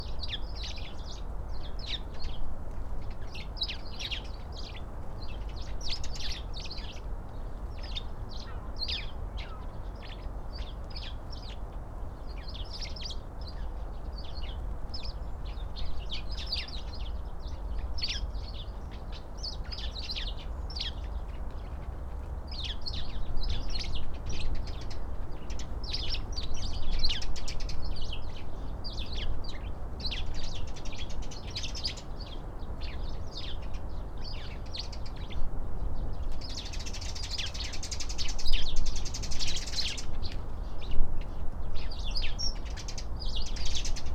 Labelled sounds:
Eurasian Tree Sparrow (Passer montanus)
- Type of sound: call, flight call, wing beats
- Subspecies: montanus
- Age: adult
- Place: Bempton Cliffs, East Riding of Yorkshire, England, United Kingdom
- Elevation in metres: 90
- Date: 2019-12-13 08:30
- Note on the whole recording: Tree sparrow call ... not filtered ... SASS ... background noise ... birds flocking in bushes near reception ... some wind blast ... taken from extended recording